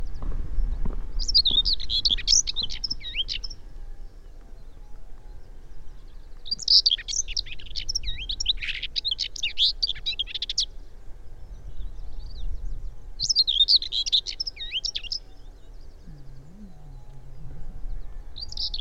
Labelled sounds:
Common Whitethroat (Curruca communis)
- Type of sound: imitation, song
- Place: Derrynafinnia, County Cork, Ireland
- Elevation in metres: 10
- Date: 2021-05-02 10:00